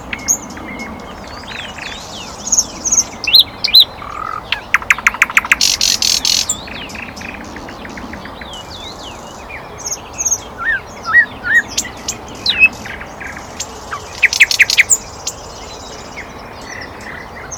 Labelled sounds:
Thrush Nightingale (Luscinia luscinia)
- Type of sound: song